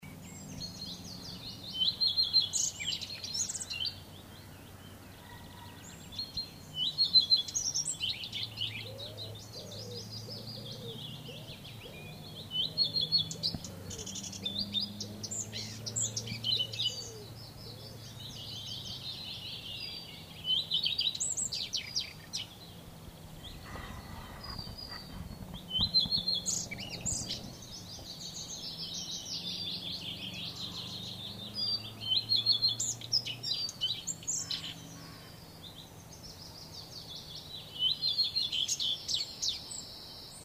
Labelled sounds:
Common Redstart (Phoenicurus phoenicurus)
- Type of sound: song
- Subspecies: phoenicurus
- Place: Beacon Hill, Northumberland, United Kingdom
- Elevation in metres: 186
- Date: 2011-04-20 10:00